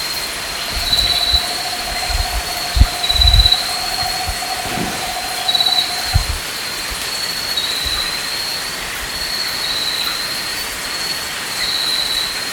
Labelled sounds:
Middle American Screech Owl (Megascops guatemalae)
- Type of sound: song